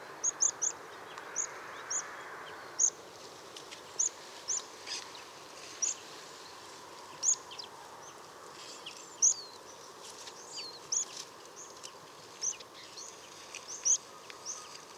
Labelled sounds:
Water Pipit (Anthus spinoletta)
- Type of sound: flight call
- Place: Biscarrosse, Landes, Nouvelle-Aquitaine, France
- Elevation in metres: 20
- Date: 2019-10-27 08:00